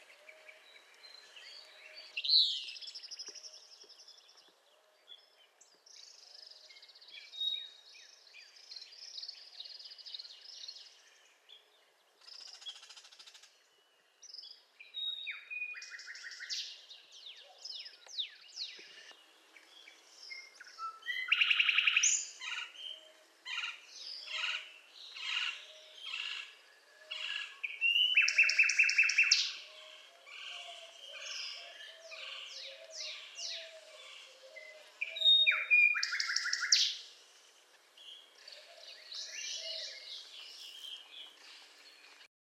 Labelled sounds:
Sinaloa Wren (Thryophilus sinaloa)